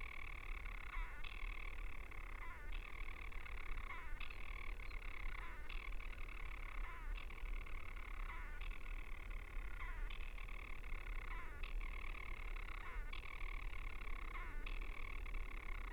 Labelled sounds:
European Storm Petrel (Hydrobates pelagicus)
- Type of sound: song